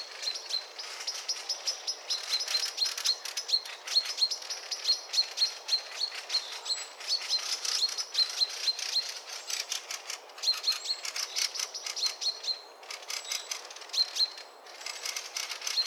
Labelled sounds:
Fieldfare (Turdus pilaris)
- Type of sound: alarm call